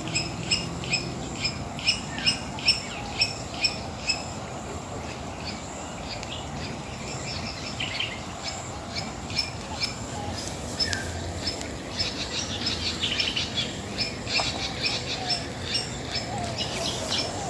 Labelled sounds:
Raja Shelduck (Radjah radjah)
- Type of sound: call